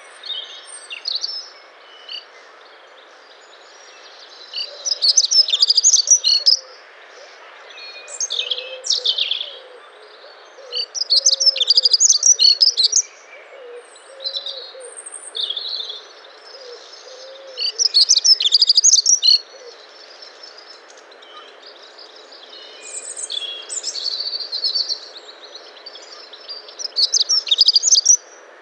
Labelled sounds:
Dunnock (Prunella modularis)
- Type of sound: song